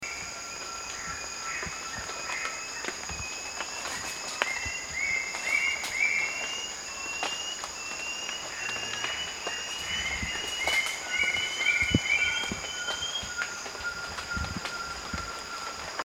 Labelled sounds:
Banded Antbird (Dichrozona cincta)
- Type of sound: song
- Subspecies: zononota
- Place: Rio Chandless - Parque Estadual Chandless, Manoel Urbano - Acre, Brazil
- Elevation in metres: 180
- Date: 2019-05-07 06:30